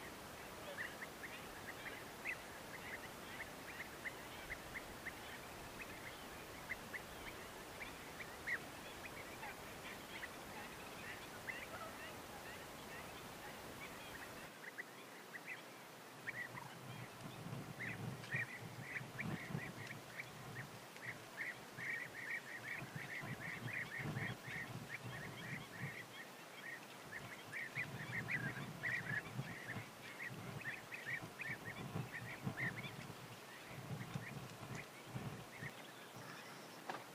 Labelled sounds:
European Bee-eater (Merops apiaster)